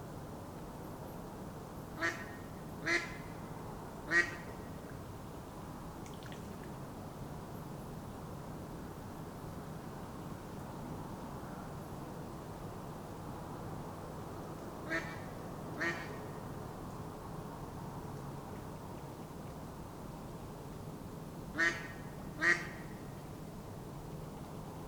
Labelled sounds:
Mallard (Anas platyrhynchos)
- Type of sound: call